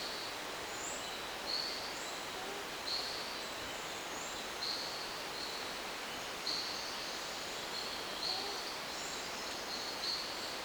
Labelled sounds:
Scaly Ground Roller (Geobiastes squamiger)
- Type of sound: song